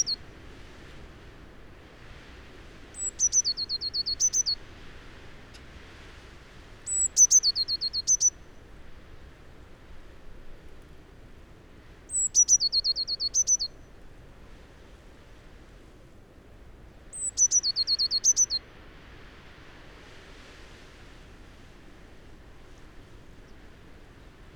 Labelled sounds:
Eurasian Blue Tit (Cyanistes caeruleus)
- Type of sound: call